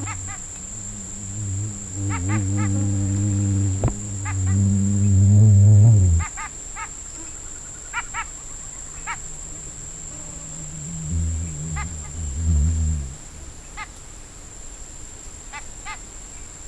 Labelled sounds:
Campina Thrush (Turdus arthuri)